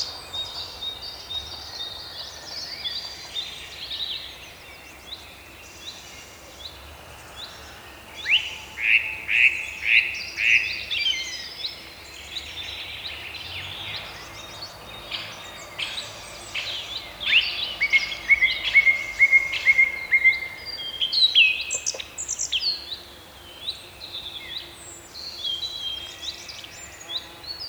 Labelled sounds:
Song Thrush (Turdus philomelos)
- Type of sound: song